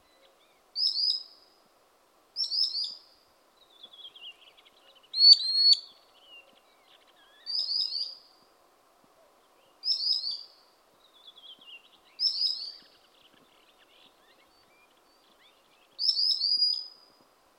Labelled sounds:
Common Sandpiper (Actitis hypoleucos)